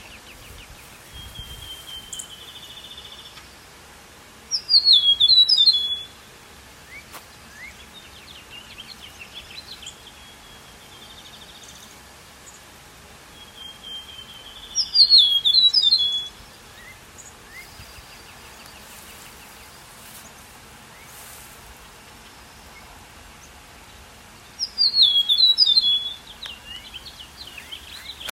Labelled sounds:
Eastern Meadowlark (Sturnella magna)
- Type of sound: song